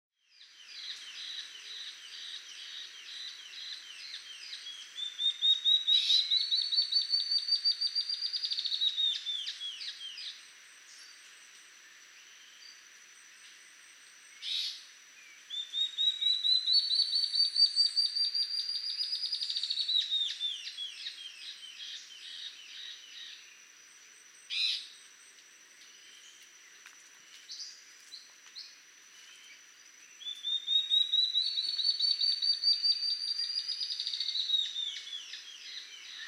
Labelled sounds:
Ocellated Antbird (Phaenostictus mcleannani)
- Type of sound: song
- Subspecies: mcleannani
- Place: Achiote road, Panama
- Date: 2015-03-07 07:00